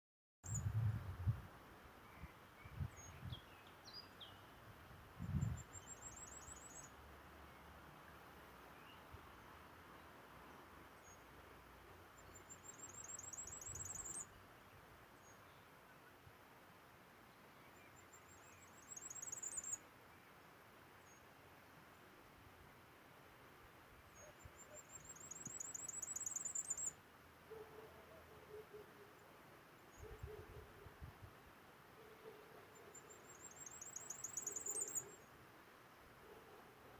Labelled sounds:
Common Firecrest (Regulus ignicapilla)
- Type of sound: song
- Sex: male
- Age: adult
- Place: Castel Focognano (near Rassina), Provincia di Arezzo, Toscana, Italy
- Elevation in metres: 300
- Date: 2021-03-28 17:00